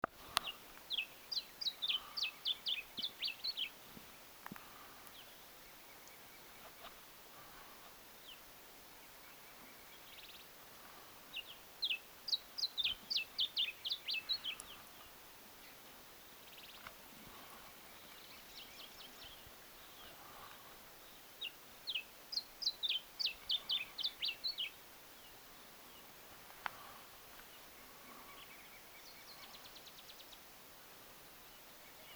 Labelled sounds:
Grey-backed Cisticola (Cisticola subruficapilla)
- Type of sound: call
- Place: Western side, Prynnsberg, Northern Cape, South Africa
- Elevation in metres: 1000
- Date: 2019-02-18 07:30